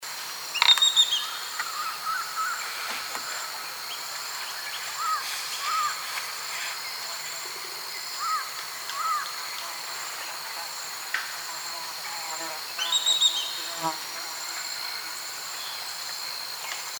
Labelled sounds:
Rufous Crab Hawk (Buteogallus aequinoctialis)
- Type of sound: call
- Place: Caño Ajies, Turuépano NP, Sucre, Venezuela
- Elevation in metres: 0
- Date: 2008-03-01 07:23